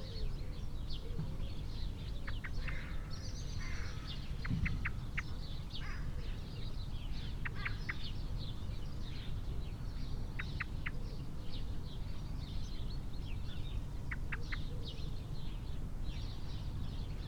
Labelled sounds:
Common Blackbird (Turdus merula)
- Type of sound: call